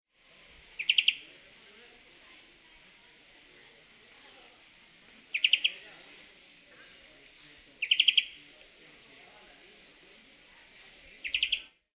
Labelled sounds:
Tooth-billed Tanager (Piranga lutea)
- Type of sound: call
- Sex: female
- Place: Monteverde Cloudforest Reserve, Puntarenas, Costa Rica
- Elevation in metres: 1500
- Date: 2016-07-29 13:36
- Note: Female perched in a tree at forest edge, picking at a bromeliad. Low frequencies filtered to mitigate human voices in the background